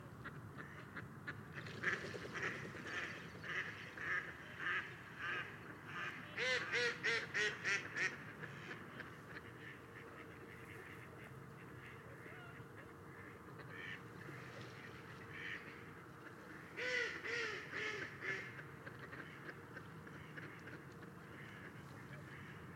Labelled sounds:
Mallard (Anas platyrhynchos)
- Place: Arrondissement de Saint-Jean-d'Angély (near Saint-Savinien), Charente-Maritime, Nouvelle-Aquitaine, France
- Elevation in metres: 0
- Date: 2020-12-03